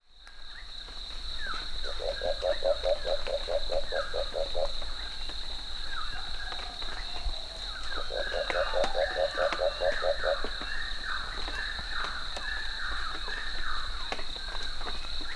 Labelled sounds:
Alor Boobook (Ninox plesseni)
- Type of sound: song
- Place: Apui, Alor, Indonesia
- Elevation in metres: 750
- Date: 2016-10-20 04:30
- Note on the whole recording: "Alor Boobook" Calling at Dawn